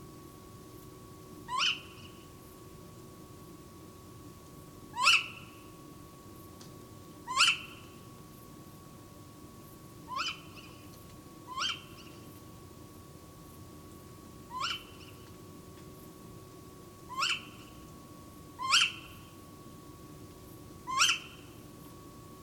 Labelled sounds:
Tawny Owl (Strix aluco)
- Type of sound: call